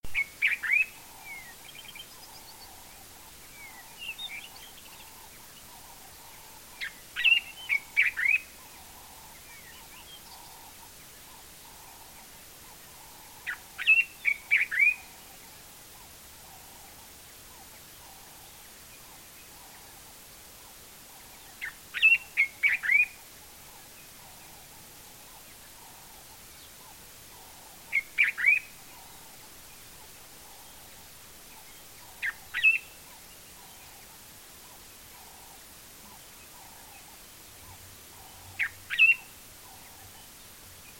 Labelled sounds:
African Red-eyed Bulbul (Pycnonotus nigricans)
- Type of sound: song
- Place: Central Karoo DC, Central Karoo DC, Western Cape, South Africa
- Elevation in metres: 1100
- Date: 2015-10-16 07:30
- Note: Bird recorded singing in the dawn chorus before sunrise in the central Karoo in spring